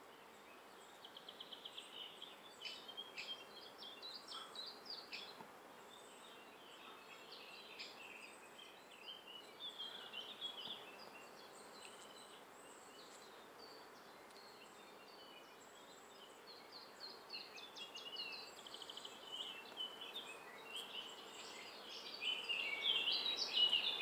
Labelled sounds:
Great Spotted Woodpecker (Dendrocopos major)
- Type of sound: alarm call